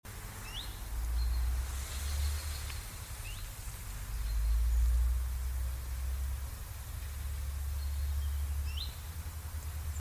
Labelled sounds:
Willow Warbler (Phylloscopus trochilus)
- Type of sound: call
- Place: Estuário do Âncora, Caminha, Viana do Castelo, Portugal
- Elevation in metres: 0
- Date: 2022-08-09 08:13